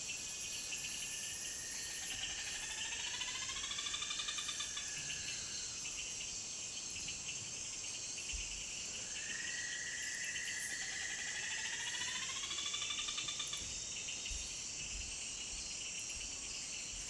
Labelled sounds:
Peruvian Recurvebill (Syndactyla ucayalae)
- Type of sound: call
- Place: Fitzcarrald, Manú Province, Madre de Dios, Peru
- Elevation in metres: 340
- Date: 2017-10-28 18:00